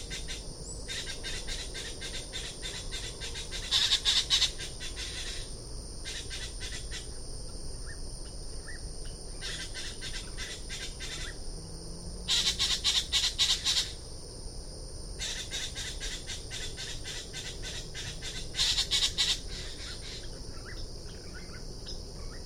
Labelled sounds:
San Blas Jay (Cyanocorax sanblasianus)
- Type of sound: call